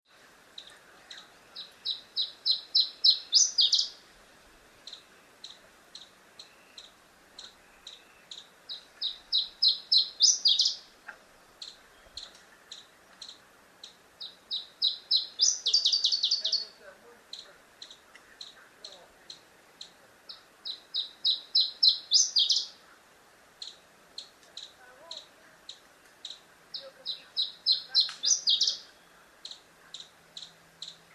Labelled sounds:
Iberian Chiffchaff (Phylloscopus ibericus)
- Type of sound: song
- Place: Rio Cávado, Paradela, Montalegre, Vila Real, Portugal
- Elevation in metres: 600
- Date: 2019-06-01 13:50